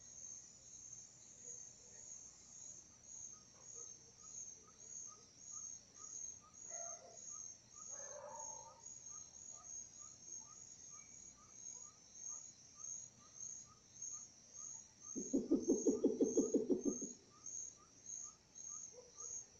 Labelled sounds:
Spectacled Owl (Pulsatrix perspicillata)
- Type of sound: call